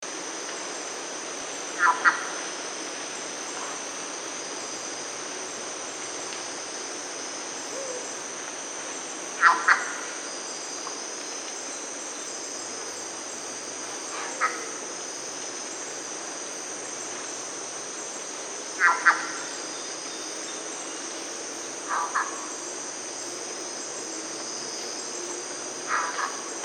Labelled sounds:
Yellow-faced Myna (Mino dumontii)
- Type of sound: call
- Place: Nimbokrang, Papua, Indonesia
- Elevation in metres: 70
- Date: 2014-07-27 13:24